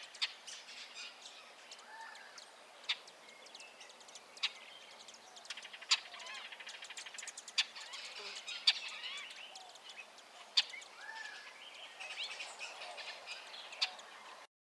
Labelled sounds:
Scott's Oriole (Icterus parisorum)